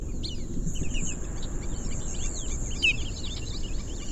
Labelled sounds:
Lesser Yellowlegs (Tringa flavipes)
- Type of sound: flight call
- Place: Minatitlan, refineria de SAnta Alejandrina, Veracruz, Mexico
- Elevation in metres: 40
- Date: 2015-07-30 07:30